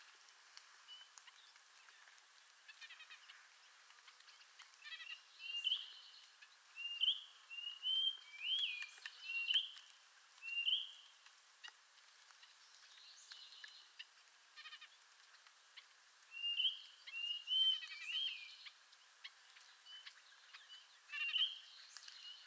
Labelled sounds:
Greater Pewee (Contopus pertinax)